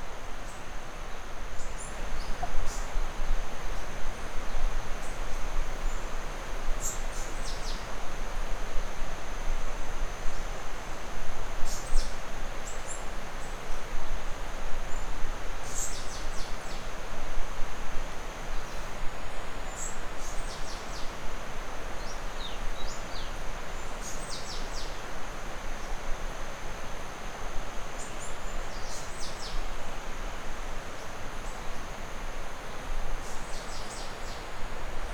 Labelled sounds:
Black-faced Grosbeak (Caryothraustes poliogaster)
- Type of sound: song